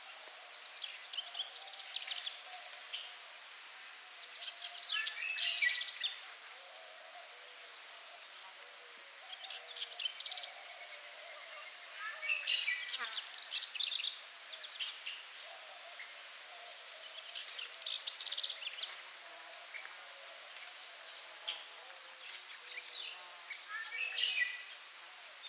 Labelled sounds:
House Wren (Troglodytes aedon)
- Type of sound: song
- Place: Cibola National Wildlife Refuge, Cibola, Arizona, United States
- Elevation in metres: 70
- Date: 2014-06-29 07:45